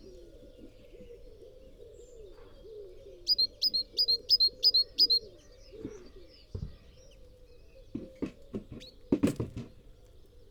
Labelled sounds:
Great Tit (Parus major)
- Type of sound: call